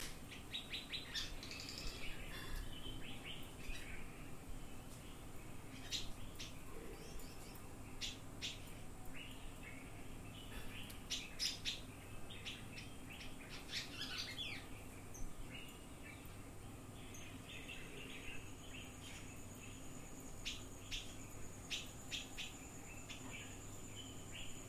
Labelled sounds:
Red-chested Swallow (Hirundo lucida)
- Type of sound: song
- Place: Kafolo lodge, Kafolo, Ivory Coast
- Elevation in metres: 220
- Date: 2016-05-03 06:00
- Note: Song at nest, birds nesting inside the lodge